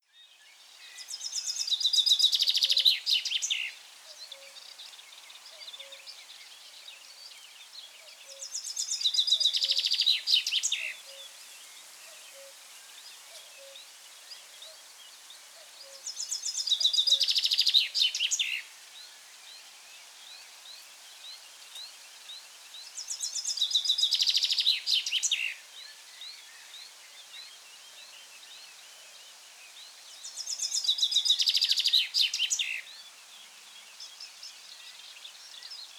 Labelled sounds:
Common Chaffinch (Fringilla coelebs)
- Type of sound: song
- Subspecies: coelebs
- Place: Varen, Tarn-et-Garonne, Occitanie, France
- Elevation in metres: 240
- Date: 2020-05-19 07:05